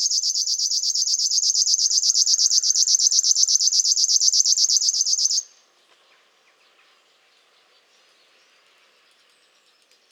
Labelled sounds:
River Warbler (Locustella fluviatilis)
- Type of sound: song